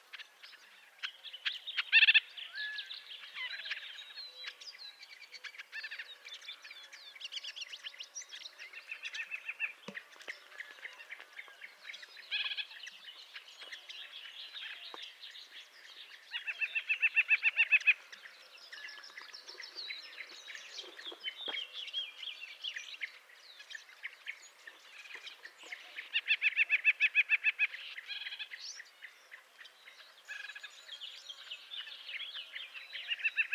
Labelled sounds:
White-breasted Nuthatch (Sitta carolinensis)